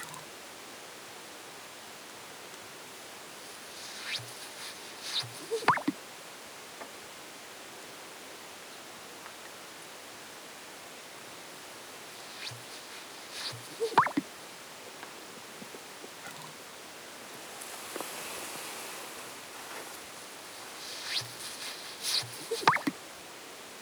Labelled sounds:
Sage Grouse (Centrocercus urophasianus)